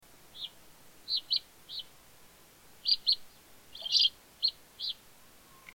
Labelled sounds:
House Sparrow (Passer domesticus)
- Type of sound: call
- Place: Brandvlei area, Northern Cape, South Africa
- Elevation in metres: 900
- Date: 2018-12-16 04:42